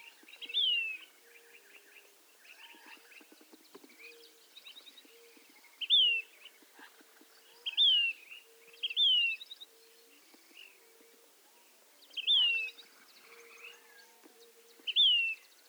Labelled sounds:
Say's Phoebe (Sayornis saya)
- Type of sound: song